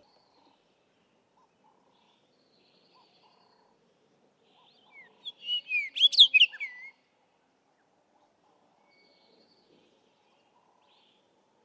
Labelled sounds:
Cape Rock Thrush (Monticola rupestris)
- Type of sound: song